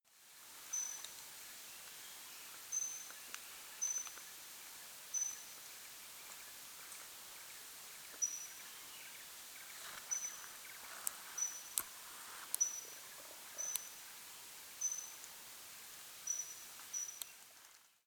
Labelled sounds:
Pale-legged Leaf Warbler (Phylloscopus tenellipes)
- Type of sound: call
- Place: Khlong Suan, Khlong Saeng Wildlife Sanctuary, Suratthani Province, Thailand
- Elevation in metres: 110
- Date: 2016-03-02 08:15